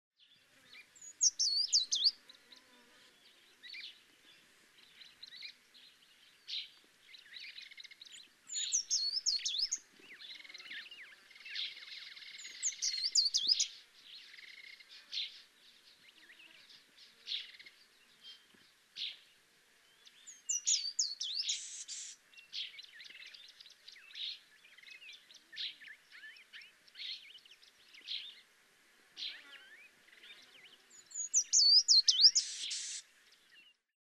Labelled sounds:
Fairy Flycatcher (Stenostira scita)
- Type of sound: song
- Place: P2250, Tangua, Western Cape, South Africa
- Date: 2017-09-19 11:00